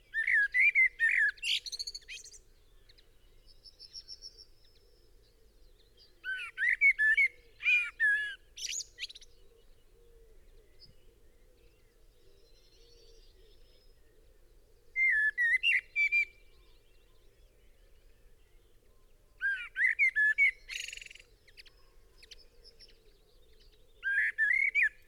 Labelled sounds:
Common Blackbird (Turdus merula)
- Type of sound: song